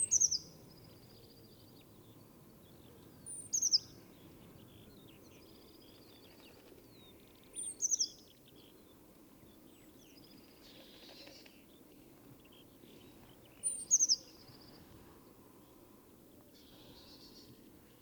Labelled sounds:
Eurasian Blue Tit (Cyanistes caeruleus)
- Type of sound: song